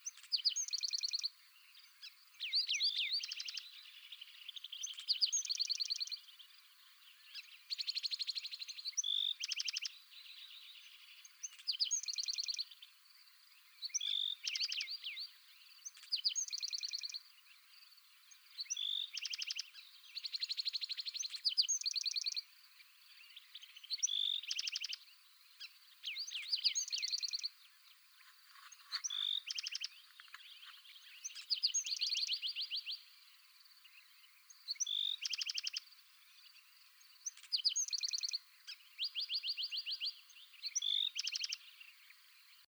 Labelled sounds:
Black-throated Sparrow (Amphispiza bilineata)
- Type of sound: song